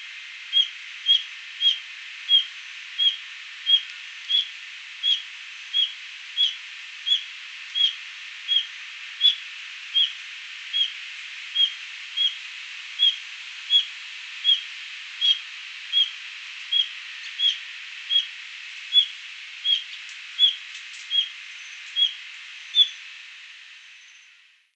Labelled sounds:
Yellow-rumped Flycatcher (Ficedula zanthopygia)
- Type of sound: call